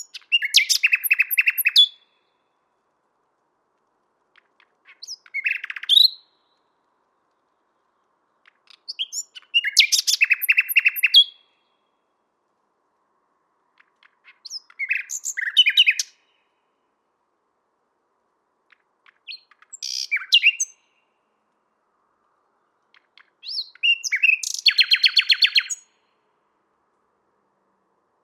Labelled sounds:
Common Nightingale (Luscinia megarhynchos)
- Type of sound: song